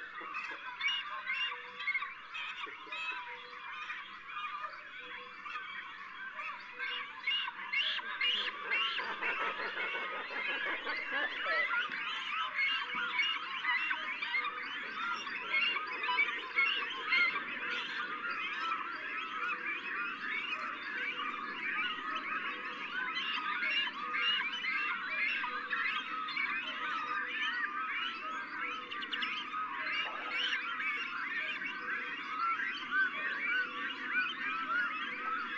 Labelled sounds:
Great Cormorant (Phalacrocorax carbo)